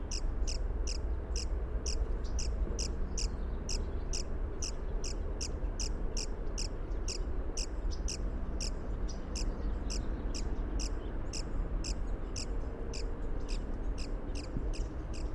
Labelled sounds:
Berylline Hummingbird (Saucerottia beryllina)
- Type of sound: call
- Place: Mx, Distrito Federal, Xochimilco, Mexico
- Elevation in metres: 2200
- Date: 2015-11-14 09:30